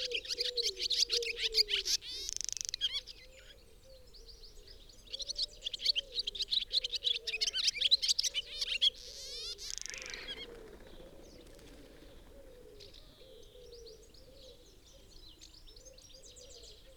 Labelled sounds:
Barn Swallow (Hirundo rustica)